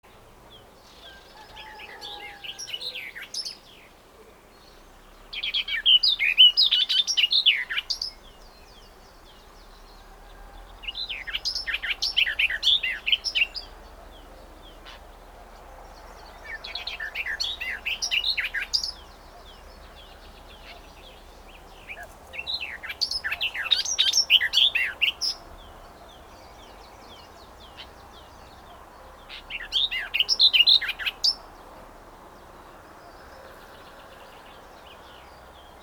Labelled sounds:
Garden Warbler (Sylvia borin)
- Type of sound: song
- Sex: male
- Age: adult
- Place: Pochinok-Bybyt', Komsomol'skiy Rayon, Chuvashia Republic, Russian Federation
- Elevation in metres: 130
- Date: 2023-05-28 10:00